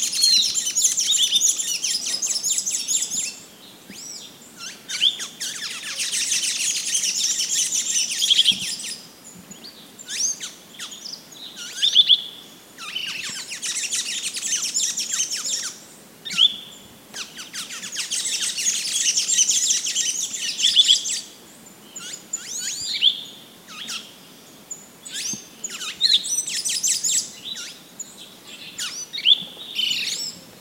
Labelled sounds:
Blue-grey Tanager (Thraupis episcopus)